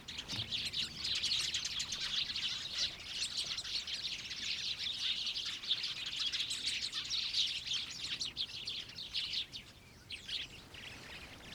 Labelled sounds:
Eurasian Tree Sparrow (Passer montanus)